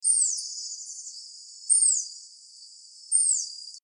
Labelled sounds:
Buff-bellied Hummingbird (Amazilia yucatanensis)
- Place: Monterrey, Monterrey, Nuevo León, Mexico
- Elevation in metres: 700
- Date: 2021-04-16 07:30